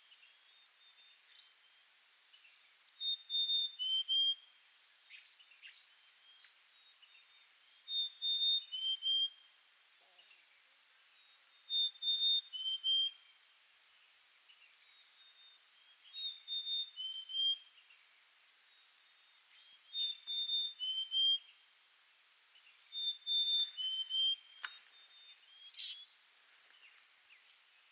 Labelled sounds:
Mountain Chickadee (Poecile gambeli)